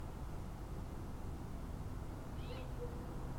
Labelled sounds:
Brambling (Fringilla montifringilla)
- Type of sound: nocturnal flight call
- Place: Ferrol (cerca de Narón), A Coruña, Galicia, Spain
- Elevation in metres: 10
- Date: 2021-11-08 04:30